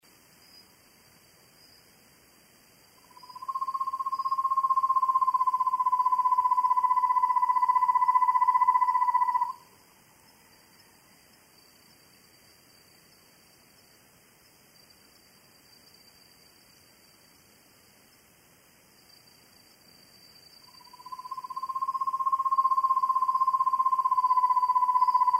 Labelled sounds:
Buff-fronted Owl (Aegolius harrisii)
- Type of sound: song
- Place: Fazenda Grotão, Planaltina, Brasilia, Distrito Federal, Brazil
- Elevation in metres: 1000
- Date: 2015-09-05 22:30